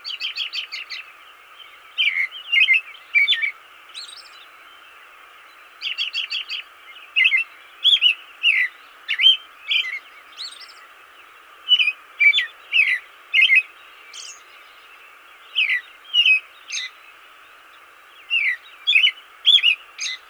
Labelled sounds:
American Robin (Turdus migratorius)